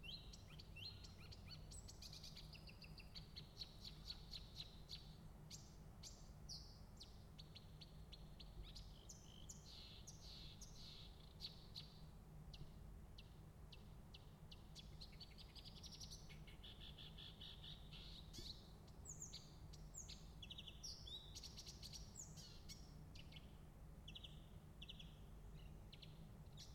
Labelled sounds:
Marsh Warbler (Acrocephalus palustris)
- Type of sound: song